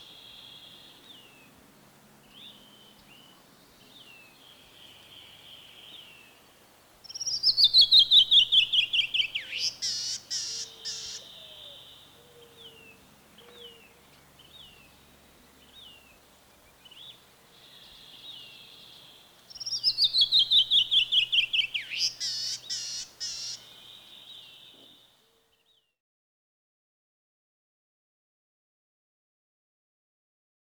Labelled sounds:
Canyon Wren (Catherpes mexicanus)
- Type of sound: song